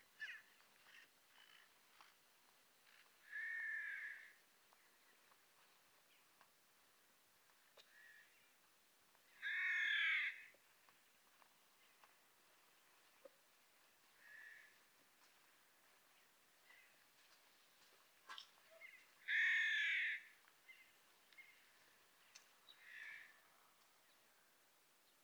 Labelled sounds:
Rook (Corvus frugilegus)
- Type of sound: call
- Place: Zhangjiakou, Hebei, China
- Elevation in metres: 1400
- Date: 2023-07-30 06:34